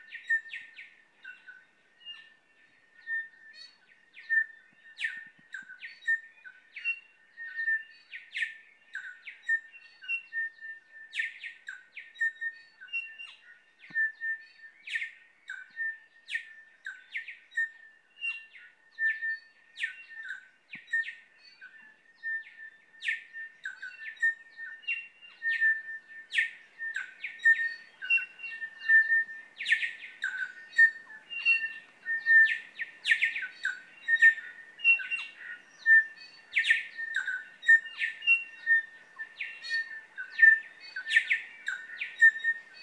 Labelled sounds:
New Zealand Bellbird (Anthornis melanura)
- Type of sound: song